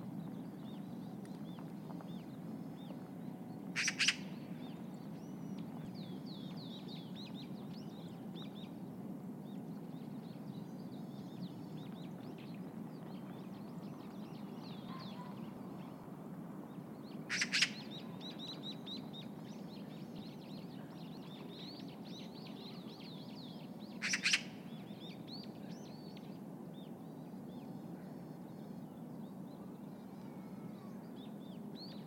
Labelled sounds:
Oriental Magpie (Pica serica)
- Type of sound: call